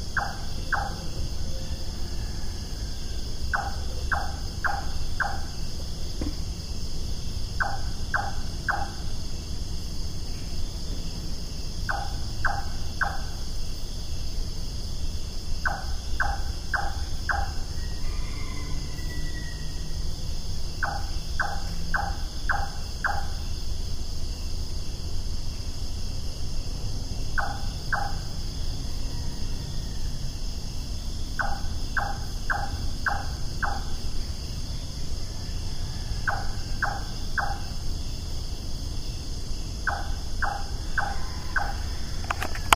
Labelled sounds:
Large-tailed Nightjar (Caprimulgus macrurus)
- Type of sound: song